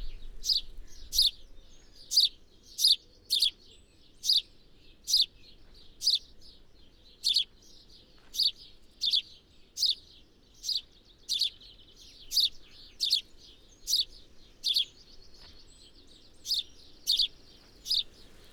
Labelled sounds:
House Sparrow (Passer domesticus)
- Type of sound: song